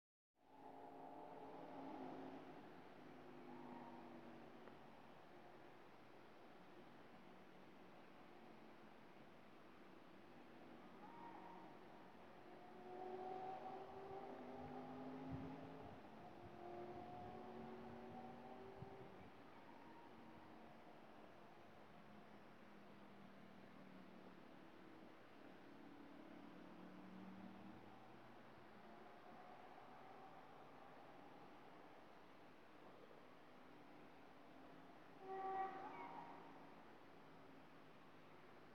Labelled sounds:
Common Crane (Grus grus)
- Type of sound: call
- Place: Szklarska Poręba, jeleniogórski, Województwo dolnośląskie, Poland
- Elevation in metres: 850
- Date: 2018-07-22 20:30
- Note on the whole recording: Elevation ca. 880 m, probaly the highest nesting crane pair in Poland